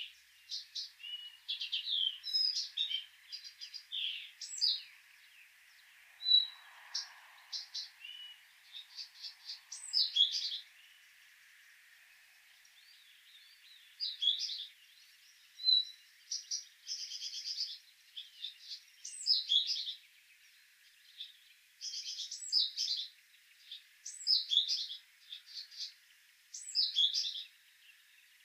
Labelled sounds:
Blyth's Reed Warbler (Acrocephalus dumetorum)
- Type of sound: song